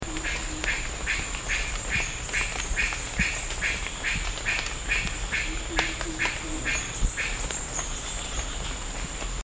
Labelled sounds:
Black-and-red Broadbill (Cymbirhynchus macrorhynchos)
- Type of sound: call
- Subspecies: macrorhynchos
- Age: adult
- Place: Kinabatangan District (near Kinabatangan), Bahagian Sandakan, Sabah, Malaysia
- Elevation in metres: 20
- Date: 2022-05-25 07:00